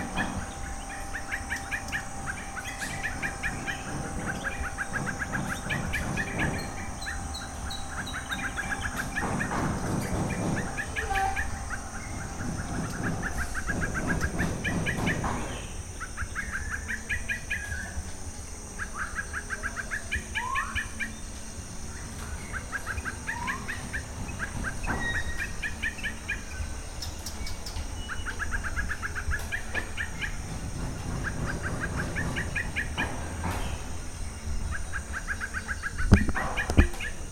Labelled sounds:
Little Greenbul (Eurillas virens)
- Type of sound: call